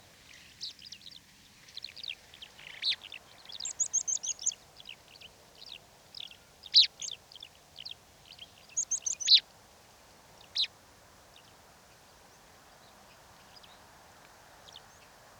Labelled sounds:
Richard's Pipit (Anthus richardi)
- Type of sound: call, flight call
- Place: Mas Chauvet / ISTRES, France
- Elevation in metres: 30
- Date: 2021-11-21 10:00